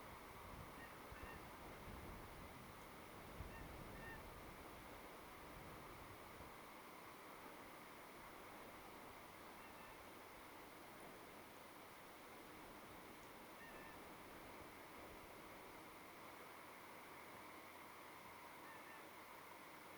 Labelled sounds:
Eurasian Coot (Fulica atra)
- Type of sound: nocturnal flight call
- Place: Merville-Franceville-Plage, Calvados, Normandie, France
- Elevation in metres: 10
- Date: 2020-04-05 22:30